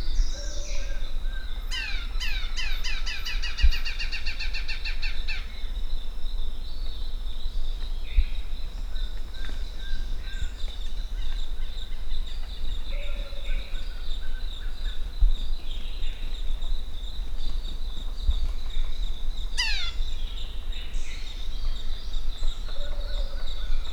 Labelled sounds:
Grey-hooded Flycatcher (Mionectes rufiventris)
- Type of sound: song